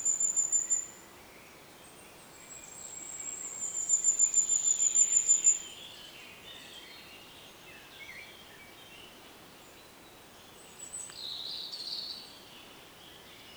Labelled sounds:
Common Firecrest (Regulus ignicapilla)
- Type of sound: song